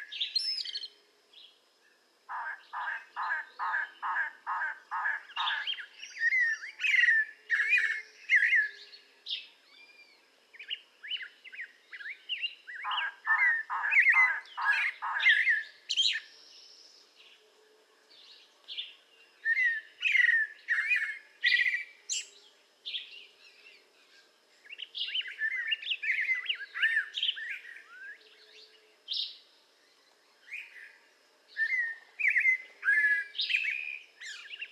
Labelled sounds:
Rufous-backed Thrush (Turdus rufopalliatus)
- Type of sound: song